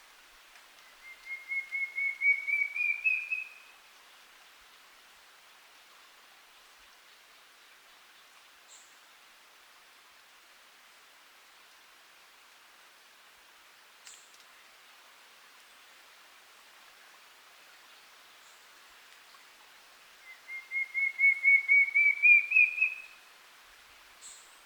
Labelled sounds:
Speckle-breasted Antpitta (Cryptopezus nattereri)
- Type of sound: song